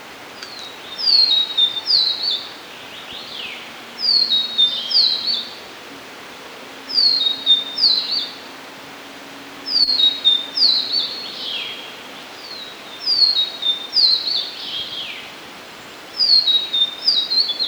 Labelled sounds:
Taiwan Vivid Niltava (Niltava vivida)
- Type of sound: song